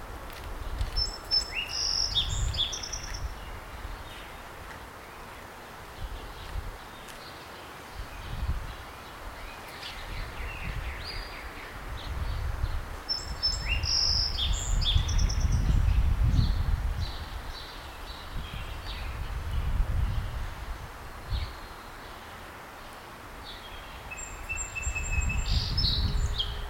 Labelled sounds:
Song Sparrow (Melospiza melodia)
- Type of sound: song